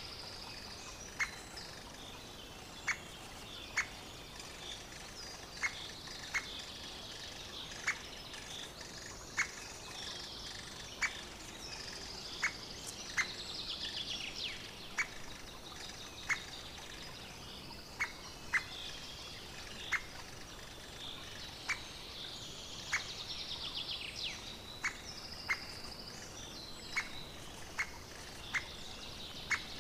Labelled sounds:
Eurasian Three-toed Woodpecker (Picoides tridactylus)